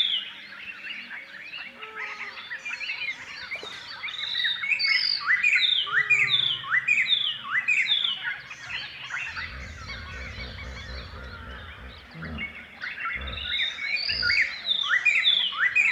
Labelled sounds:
White-browed Robin-Chat (Cossypha heuglini)
- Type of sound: song